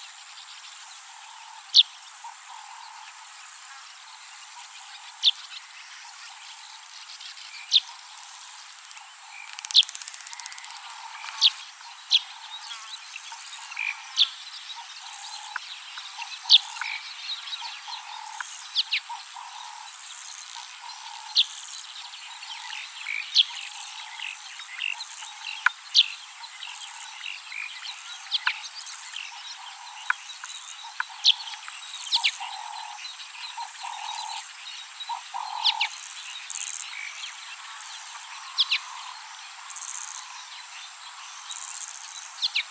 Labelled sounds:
Shelley's Sparrow (Passer shelleyi)
- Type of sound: call
- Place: Ruma National Park, Kenya
- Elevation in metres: 1200
- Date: 2017-11-26 13:00
- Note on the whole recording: Newly discovered population breeding at this location. These calls from a pair of birds in Acacia drepanolobium savanna where nest building